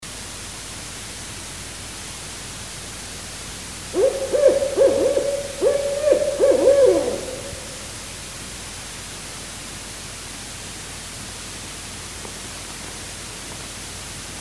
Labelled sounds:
Barred Owl (Strix varia)
- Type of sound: song
- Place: Washington: NF317/NF1500, 3 km ENE Rimrock, United States
- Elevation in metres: 1100
- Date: 2018-08-18 23:10
- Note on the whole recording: I had played the tape to myself, but thought it was too far away to be heard. It came in, though